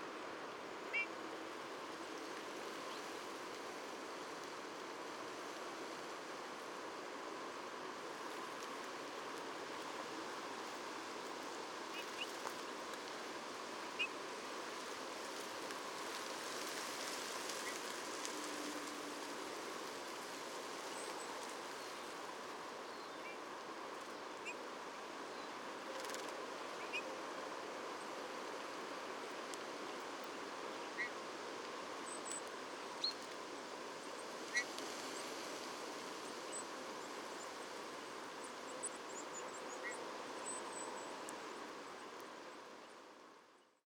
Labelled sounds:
Eurasian Bullfinch (Pyrrhula pyrrhula)
- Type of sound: call